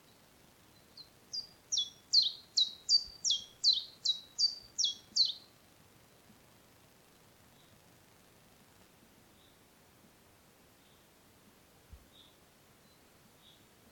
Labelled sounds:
Common Chiffchaff (Phylloscopus collybita)
- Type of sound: song